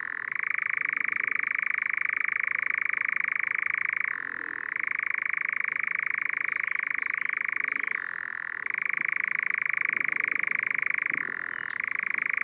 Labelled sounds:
European Nightjar (Caprimulgus europaeus)
- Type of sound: song